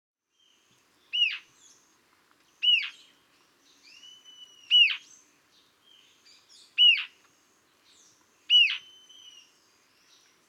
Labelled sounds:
White-browed Antbird (Myrmoborus leucophrys)
- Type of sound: call
- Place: Peperpot, Commewijne, Suriname
- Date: 2007-03-14